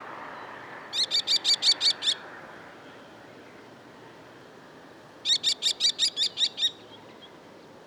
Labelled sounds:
Common Kestrel (Falco tinnunculus)
- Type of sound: alarm call
- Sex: female
- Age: adult
- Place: near Rufforth, York, England, United Kingdom
- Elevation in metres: 10
- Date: 2021-06-22 10:00
- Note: alarm call female, perched, to Carrion Crow Corvus corone, near nest